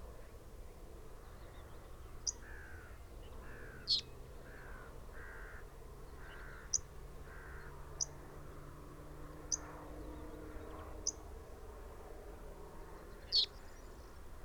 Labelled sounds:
Corn Bunting (Emberiza calandra)
- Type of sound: call